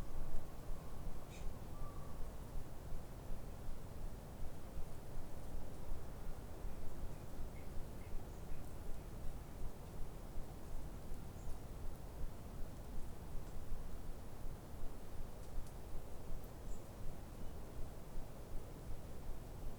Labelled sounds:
Chatham Snipe (Coenocorypha pusilla)